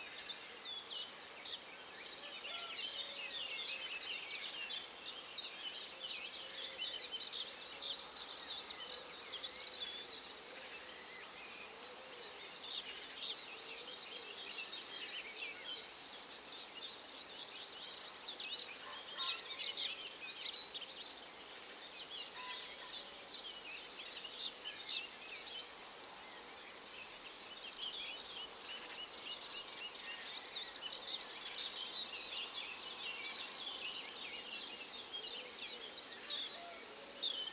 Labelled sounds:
Savi's Warbler (Locustella luscinioides)